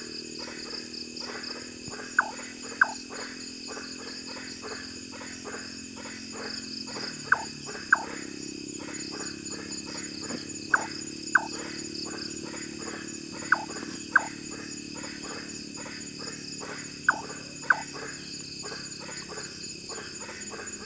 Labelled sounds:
Large-tailed Nightjar (Caprimulgus macrurus)
- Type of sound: song